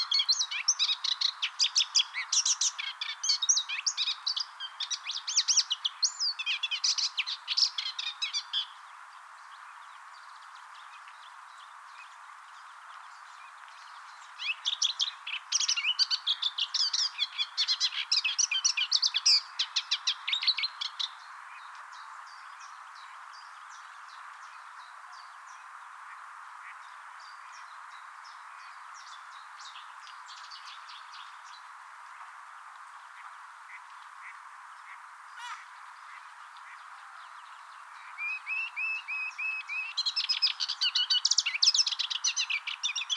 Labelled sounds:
Moustached Warbler (Acrocephalus melanopogon)
- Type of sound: song